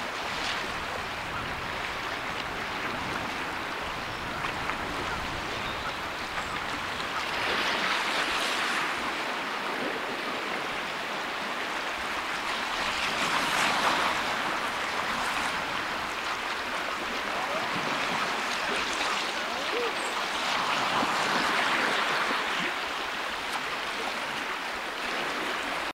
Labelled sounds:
Common Eider (Somateria mollissima)
- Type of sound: call